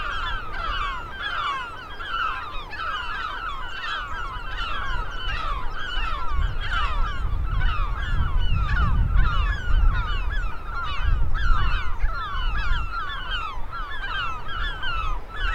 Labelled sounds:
European Herring Gull (Larus argentatus)